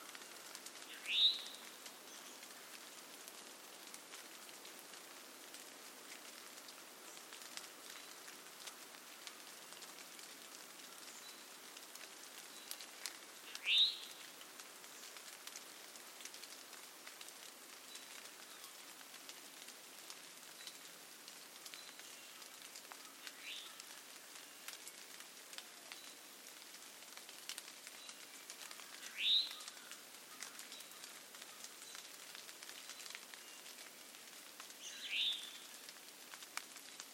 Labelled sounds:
Eastern Towhee (Pipilo erythrophthalmus)
- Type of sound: call
- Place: Blackwater River SP, Santa Rosa County, Florida, United States
- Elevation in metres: 40
- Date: 2014-02-02 08:20
- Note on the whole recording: Calling in light rain